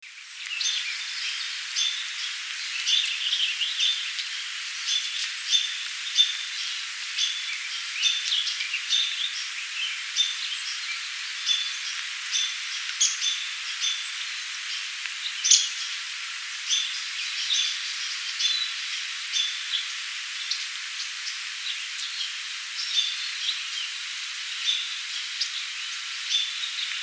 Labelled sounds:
Purple Finch (Haemorhous purpureus)
- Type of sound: song
- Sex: female
- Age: adult
- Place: 2310 North Wygant Street, North Portland, Multnomah County, Oregon, United States
- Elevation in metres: 60
- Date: 2019-04-27 07:36